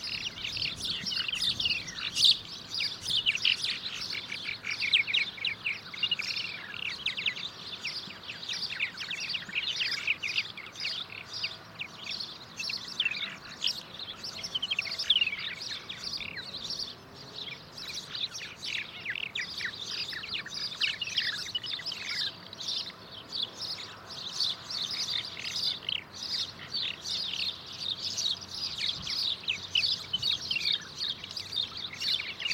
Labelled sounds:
Purple Martin (Progne subis)